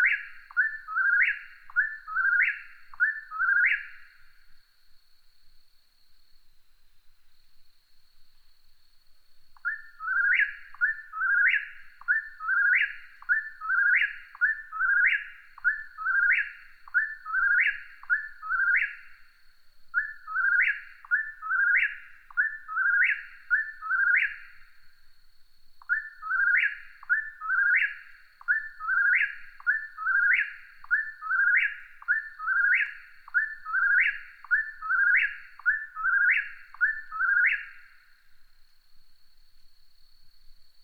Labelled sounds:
Eastern Whip-poor-will (Antrostomus vociferus)
- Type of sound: song